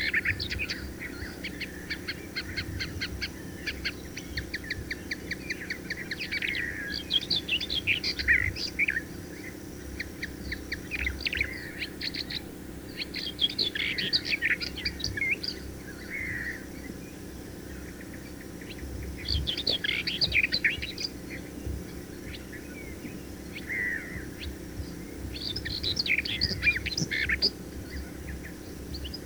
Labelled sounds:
Marsh Warbler (Acrocephalus palustris)
- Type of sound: song